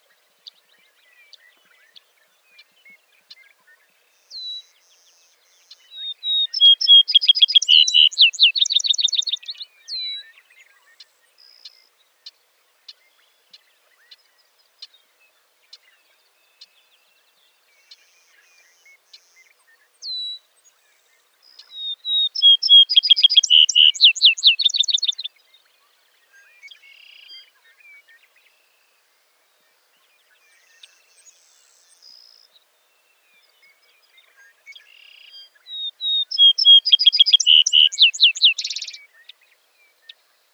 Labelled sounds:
Vesper Sparrow (Pooecetes gramineus)
- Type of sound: song